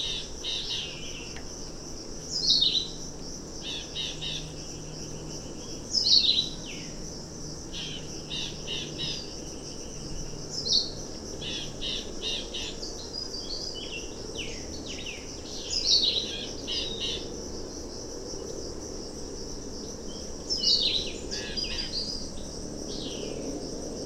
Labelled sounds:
Rose-throated Tanager (Piranga roseogularis)
- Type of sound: song